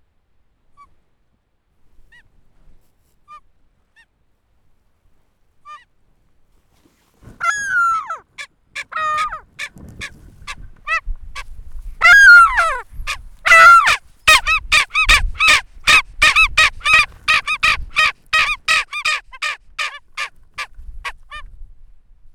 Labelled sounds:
Brown Skua (Stercorarius antarcticus)